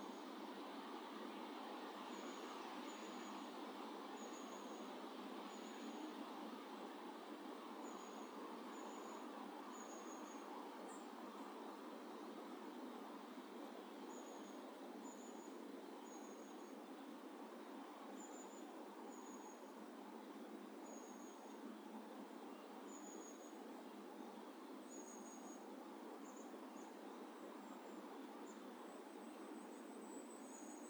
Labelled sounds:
Long-tailed Tit (Aegithalos caudatus)